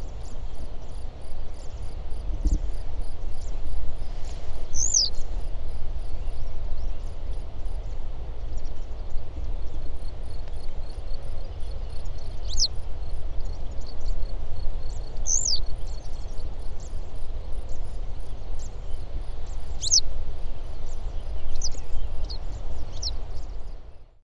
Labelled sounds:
Western Yellow Wagtail (Motacilla flava)